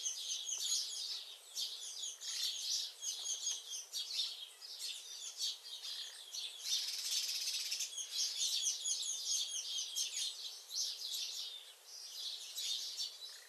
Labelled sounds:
House Sparrow (Passer domesticus)